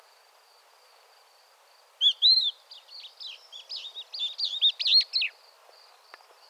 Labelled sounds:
Maghreb Lark (Galerida macrorhyncha)
- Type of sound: call
- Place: Afeggou, Ouarzazate Province, Drâa-Tafilalet, Morocco
- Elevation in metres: 1100
- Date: 2024-03-13 16:00